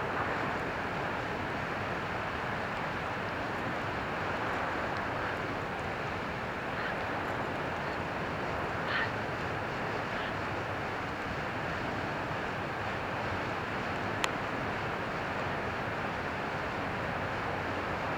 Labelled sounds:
Grey Heron (Ardea cinerea)
- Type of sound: nocturnal flight call